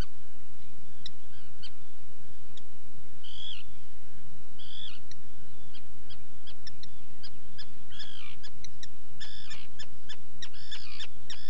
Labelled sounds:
Common Tern (Sterna hirundo)
- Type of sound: flight call